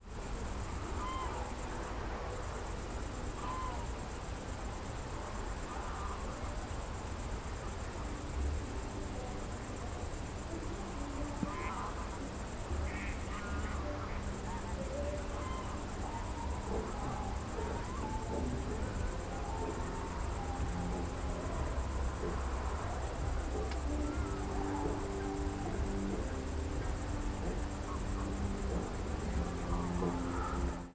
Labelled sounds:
Great Green Bush-cricket (Tettigonia viridissima)
- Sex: male
- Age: adult
- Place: Oijen, Oss, Noord-Brabant, Netherlands
- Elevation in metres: 10
- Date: 2023-07-15 22:38